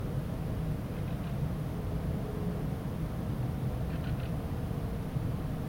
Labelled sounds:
Fieldfare (Turdus pilaris)
- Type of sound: flight call
- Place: Châlons-en-Champagne, Marne, Grand Est, France
- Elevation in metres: 80
- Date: 2019-04-04 04:00